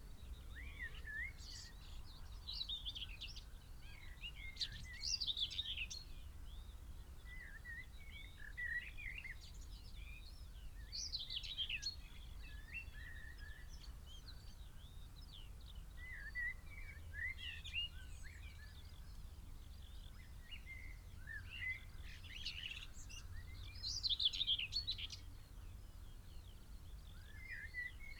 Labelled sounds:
Common Whitethroat (Curruca communis)
- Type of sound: song